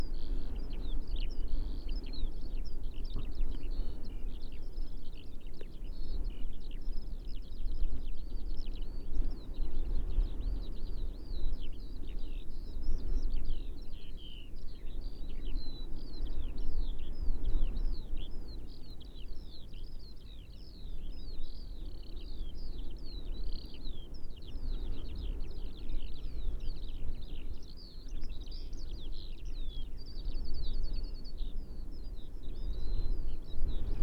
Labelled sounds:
Eurasian Skylark (Alauda arvensis)
- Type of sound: song
- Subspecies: arvensis
- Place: Ryedale District, (near West Lutton), North Yorkshire, England, United Kingdom
- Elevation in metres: 90
- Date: 2021-03-26 07:56